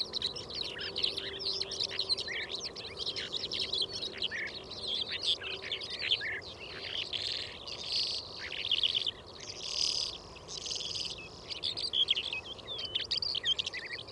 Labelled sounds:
Calandra Lark (Melanocorypha calandra)